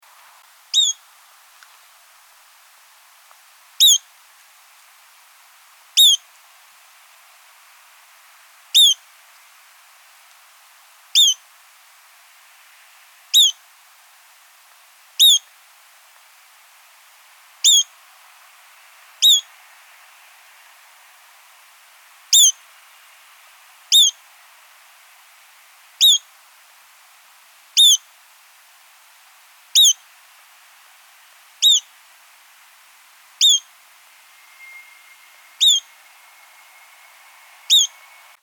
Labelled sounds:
Black-throated Thistletail (Asthenes harterti)
- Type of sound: call
- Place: El Cañadon, Cochabamba, Bolivia
- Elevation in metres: 2700
- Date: 2000-02-12 07:00